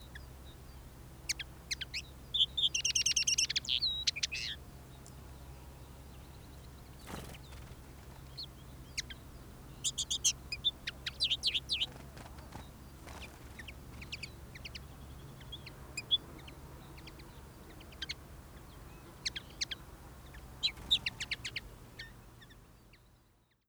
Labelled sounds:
Common Linnet (Linaria cannabina)